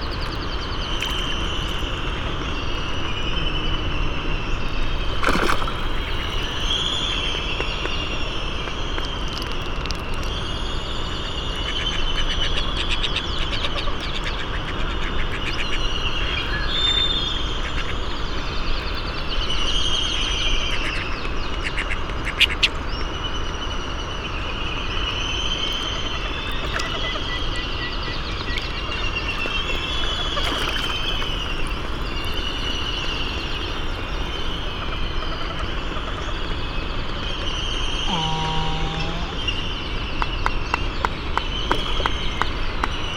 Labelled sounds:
Laysan Duck (Anas laysanensis)
- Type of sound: call